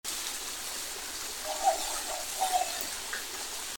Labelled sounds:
White-winged Dove (Zenaida asiatica)
- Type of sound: song
- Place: Sabinas y Saucillo, Gómez Farías, Tamaulipas, Mexico
- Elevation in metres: 110
- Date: 2023-04-15 08:40